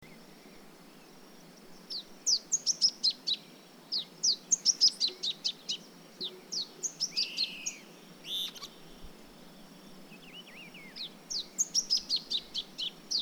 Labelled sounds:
Southern Yellowthroat (Geothlypis velata)
- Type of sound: song
- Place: Cedro - Santa Cruz Cabrália, Bahia, Brazil
- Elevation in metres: 170
- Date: 2014-09-23 07:00
- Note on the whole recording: FCF01306 - Fonoteca Casa da Floresta